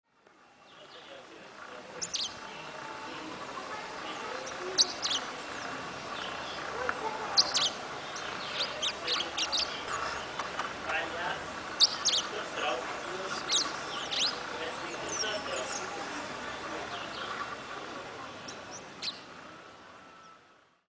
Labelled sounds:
Orange-fronted Yellow Finch (Sicalis columbiana)
- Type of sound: call, song
- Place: Presidente Figueiredo, Amazonas, Brazil
- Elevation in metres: 50
- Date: 2010-07-23 14:00
- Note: male in urban area; gardens and street